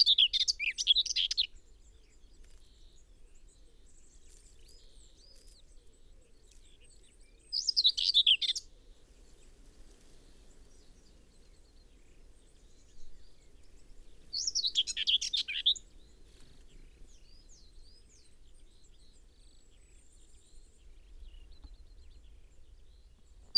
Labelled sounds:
Common Whitethroat (Curruca communis)
- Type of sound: song